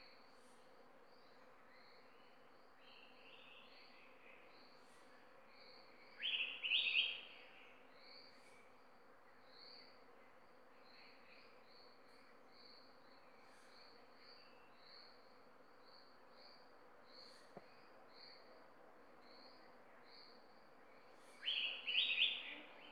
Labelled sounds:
Araripe Manakin (Antilophia bokermanni)
- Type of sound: song